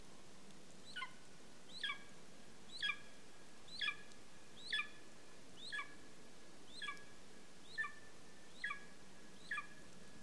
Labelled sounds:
Golden Eagle (Aquila chrysaetos)
- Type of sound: begging call
- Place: Vindeln, Vindeln Municipality, Västerbottens län, Sweden
- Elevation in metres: 170
- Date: 2023-04-25 05:30